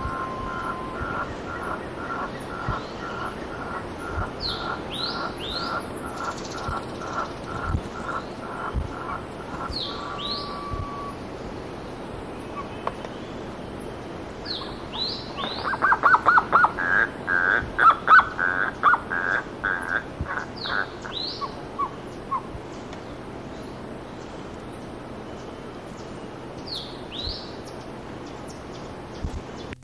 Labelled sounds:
Andean Guan (Penelope montagnii)
- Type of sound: song
- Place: Sumaco Camp 2, Orellana Province, Ecuador
- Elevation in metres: 2500
- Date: 2003-11-16 08:30